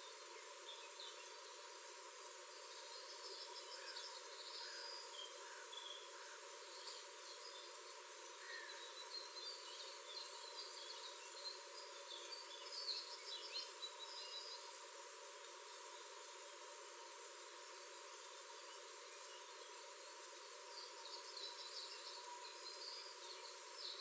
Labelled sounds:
Eurasian Blackcap (Sylvia atricapilla)
- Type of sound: song